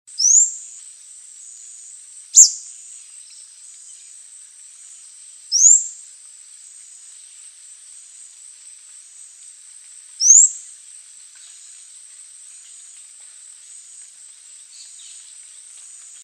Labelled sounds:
Red-capped Flowerpecker (Dicaeum geelvinkianum)
- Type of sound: song
- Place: Nimbokrang, Indonesia
- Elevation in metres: 40
- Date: 2009-08-01